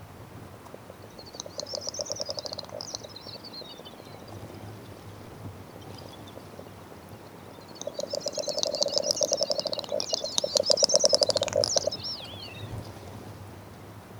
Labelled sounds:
Great Snipe (Gallinago media)
- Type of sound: song